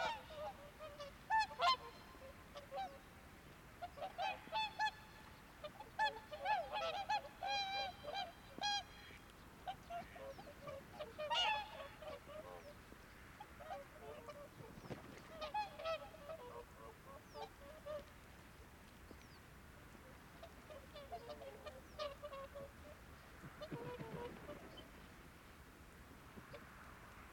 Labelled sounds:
Whooper Swan (Cygnus cygnus)
- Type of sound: call